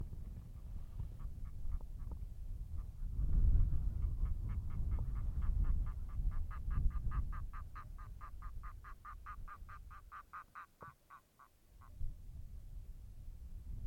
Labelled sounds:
Red-throated Loon (Gavia stellata)
- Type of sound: flight call
- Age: adult
- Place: Shamhnan Insir, Isle of Rum, Scotland, United Kingdom
- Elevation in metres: 60
- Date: 2021-04-17 10:00
- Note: Pair flying together